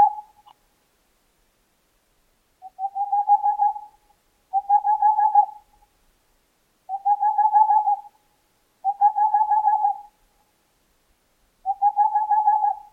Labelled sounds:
Boreal Owl (Aegolius funereus)
- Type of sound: song